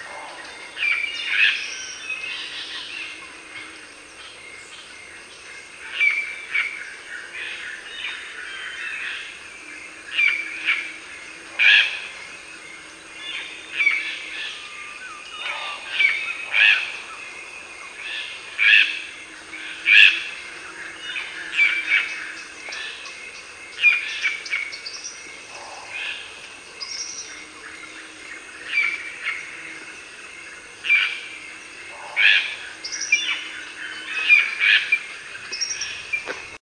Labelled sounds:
Blue-throated Roller (Eurystomus gularis)